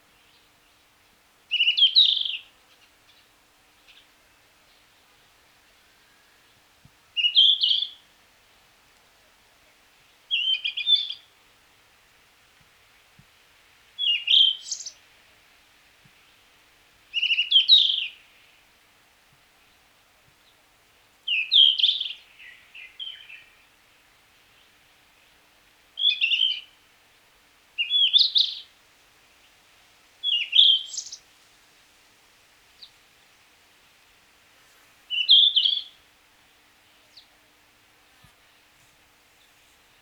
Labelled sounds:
Yellow-rumped Flycatcher (Ficedula zanthopygia)
- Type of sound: song